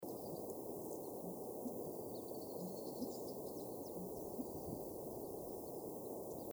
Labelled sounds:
American Bittern (Botaurus lentiginosus)
- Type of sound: song
- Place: Stony Creek Metropark, Macomb County, Michigan, United States
- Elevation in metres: 240
- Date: 2016-05-07 19:00
- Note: Same bird as XC315610 and XC315750